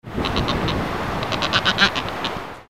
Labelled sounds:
Black-browed Albatross (Thalassarche melanophris)
- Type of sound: song
- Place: New Island, Islas Malvinas-Falklands Islands, United Kingdom
- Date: 2000-11-25